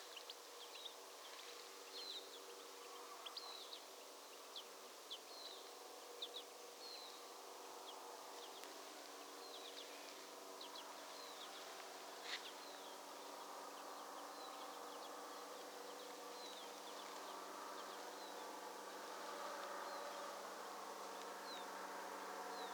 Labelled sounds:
Lesser Redpoll (Acanthis cabaret)
- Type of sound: flight call
- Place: Saint-Léger-en-Yvelines, Yvelines, Île-de-France, France
- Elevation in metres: 130
- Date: 2021-01-24 08:30